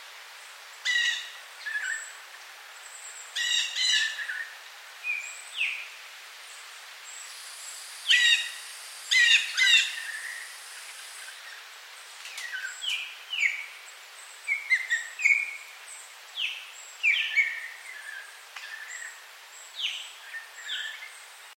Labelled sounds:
Blue Jay (Cyanocitta cristata)
- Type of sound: call